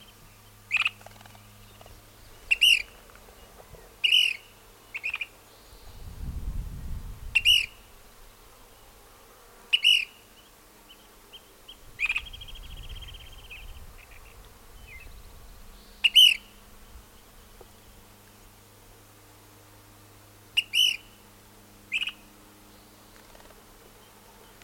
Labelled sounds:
Ash-throated Flycatcher (Myiarchus cinerascens)
- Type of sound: call
- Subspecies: cinerascens
- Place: Blue Ridge Road, Solano County, California, United States
- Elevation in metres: 800
- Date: 2017-05-05 07:00